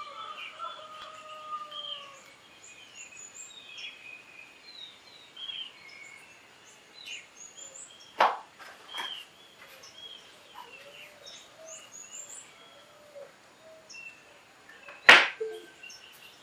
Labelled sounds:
Crowned Slaty Flycatcher (Griseotyrannus aurantioatrocristatus)
- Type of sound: song